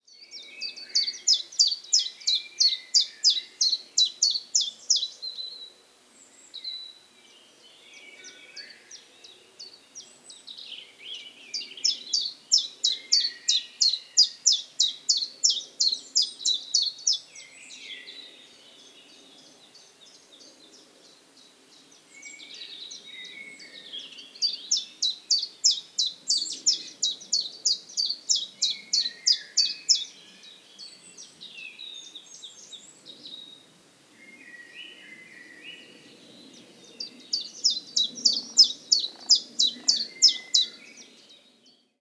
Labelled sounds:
Common Chiffchaff (Phylloscopus collybita)
- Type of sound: song
- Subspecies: collybita
- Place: La Fage-Montivernoux, Lozère, Languedoc-Roussillon Midi-Pyrénées, France
- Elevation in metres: 1200
- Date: 2016-06-05 12:20
- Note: Same bird as XC331872. High-pass filtered (1000Hz, 6dB)